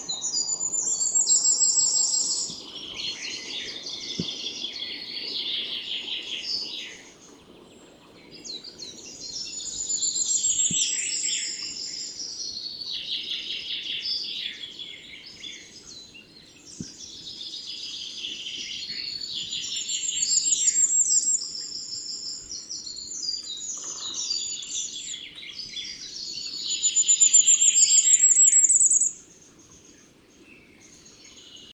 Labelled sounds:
Common Firecrest (Regulus ignicapilla)
- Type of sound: song